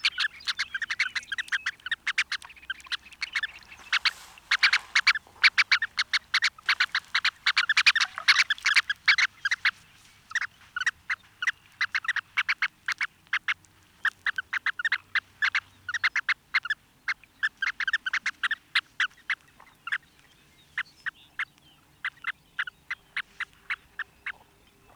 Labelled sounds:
Red Phalarope (Phalaropus fulicarius)
- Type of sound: call